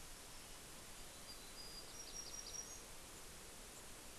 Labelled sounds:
Townsend's Warbler (Setophaga townsendi)
- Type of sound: song
- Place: Alder Island, Haida Gwaii, British Columbia, Canada
- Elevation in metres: 30
- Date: 2013-06-15 06:30
- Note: SM2, unmodified